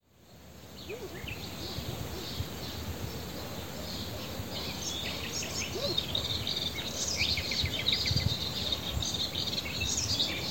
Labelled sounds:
Melodious Warbler (Hippolais polyglotta)
- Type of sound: song
- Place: Cuenca Alta del Manzanares (near Soto del Real), Madrid, Comunidad de Madrid, Spain
- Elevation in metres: 900
- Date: 2020-05-18 9:46